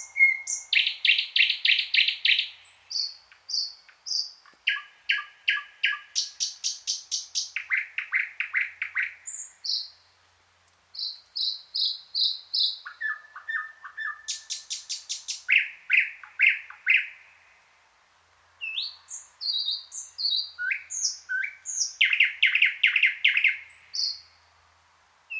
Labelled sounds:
Thrush Nightingale (Luscinia luscinia)
- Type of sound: song